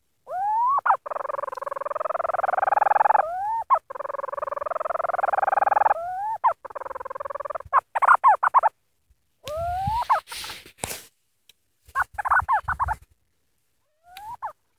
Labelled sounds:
Leach's Storm Petrel (Hydrobates leucorhous)
- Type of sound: call
- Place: Fianuis, North Rona, Western Isles, Scotland, United Kingdom
- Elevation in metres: 10
- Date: 2015-06-24 11:00
- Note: purr / churr call followed by chatter call from burrow in response to playback (recorded during tape-response population monitoring survey). recorded using Nexus 5 mobile phone and Soundcloud app